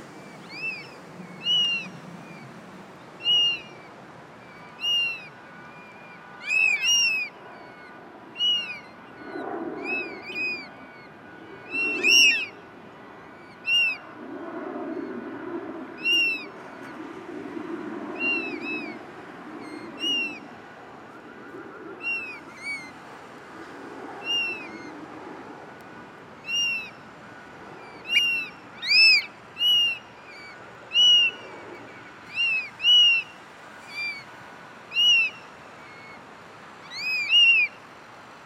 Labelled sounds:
American Oystercatcher (Haematopus palliatus)
- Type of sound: call